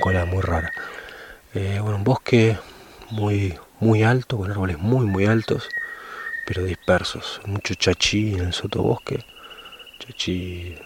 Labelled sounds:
Pheasant Cuckoo (Dromococcyx phasianellus)
- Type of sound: song